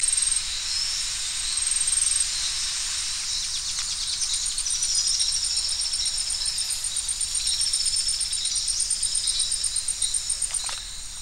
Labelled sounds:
Pink-legged Graveteiro (Acrobatornis fonsecai)
- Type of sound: song
- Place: Itabuna area, Bahia, Brazil
- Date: 2004-02-06 17:30
- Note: ID certainty 100%. (Archiv. tape 309 side A track 22 seq. D)